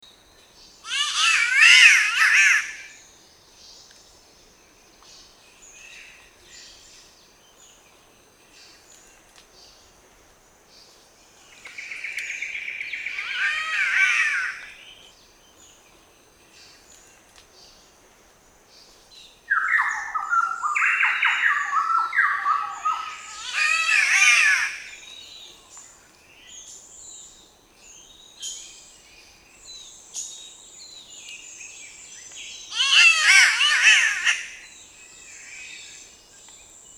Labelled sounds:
Spotted Catbird (Ailuroedus maculosus)
- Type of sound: song
- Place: Mt. Lewis, Julatten, Queensland, Australia
- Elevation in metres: 1000
- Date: 2015-12-29 09:30